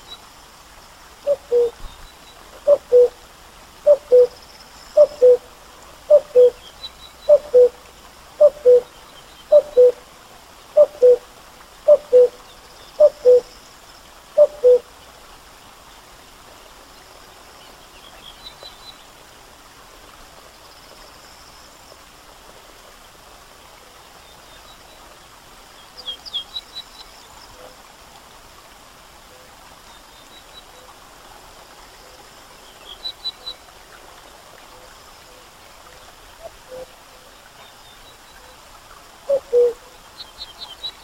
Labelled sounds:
Common Cuckoo (Cuculus canorus)
- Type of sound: song